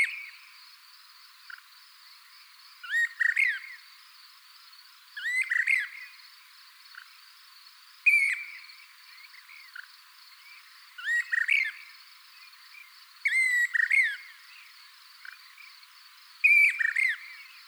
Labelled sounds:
Brown-crested Flycatcher (Myiarchus tyrannulus)
- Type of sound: dawn song